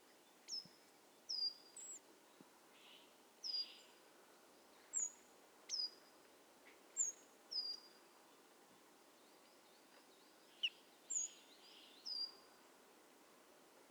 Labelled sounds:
Common Chaffinch (Fringilla coelebs)